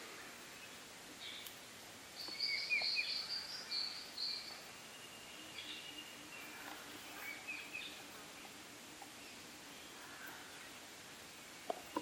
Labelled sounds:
Black-girdled Barbet (Capito dayi)